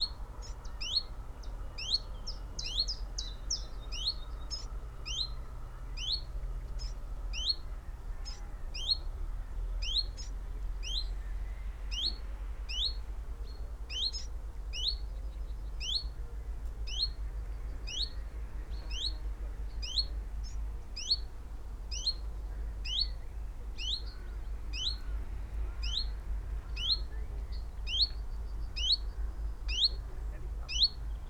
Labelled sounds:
Common Chiffchaff (Phylloscopus collybita)
- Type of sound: call, song
- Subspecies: collybita
- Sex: female, male
- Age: adult, nestling
- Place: Ryedale District (near Helperthorpe), North Yorkshire, England, United Kingdom
- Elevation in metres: 80
- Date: 2022-07-19 06:15
- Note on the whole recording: Chiffchaff song ... call ... xlr SASS on tripod to Zoom H5 ... not edited ... background noise ... recorded in proximity to nest ... male singing ... female calling while making food trips to nest